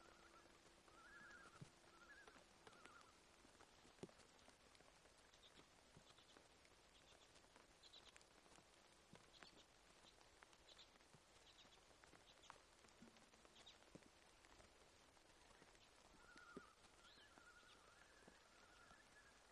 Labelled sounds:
Common Loon (Gavia immer)
- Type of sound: call